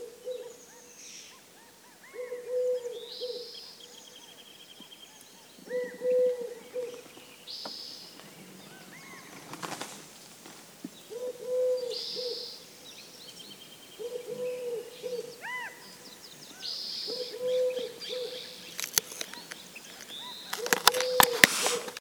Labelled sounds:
Eurasian Collared Dove (Streptopelia decaocto)
- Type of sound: call